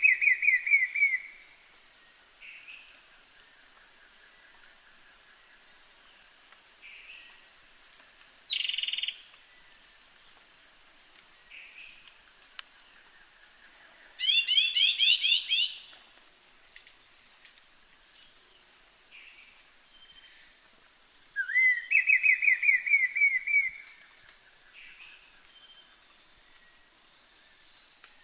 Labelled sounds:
Lawrence's Thrush (Turdus lawrencii)
- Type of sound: song